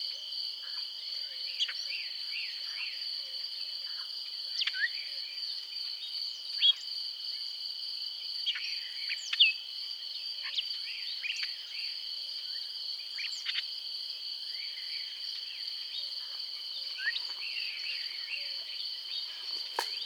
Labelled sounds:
Hooded Oriole (Icterus cucullatus)